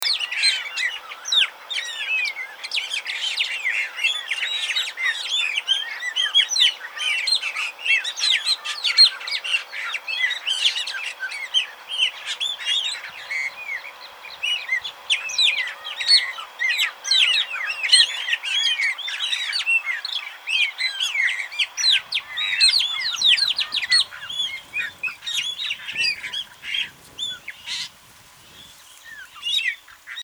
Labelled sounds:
Chopi Blackbird (Gnorimopsar chopi)
- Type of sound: song
- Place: Santa Maria Madalena, Rio de Janeiro, Brazil
- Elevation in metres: 400
- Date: 2019-04-19 11:51